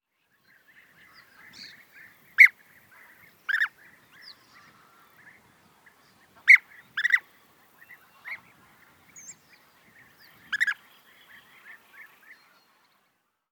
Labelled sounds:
European Bee-eater (Merops apiaster)
- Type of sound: call
- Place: Jurilovca, Jurilovca, Tulcea, Romania
- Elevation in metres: 0
- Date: 2023-07-03 18:40